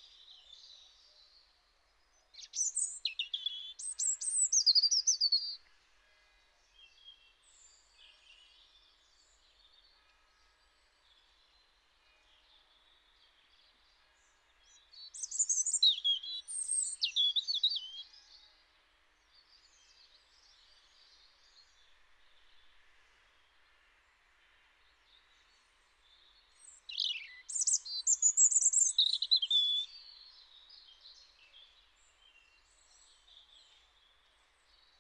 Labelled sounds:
European Robin (Erithacus rubecula)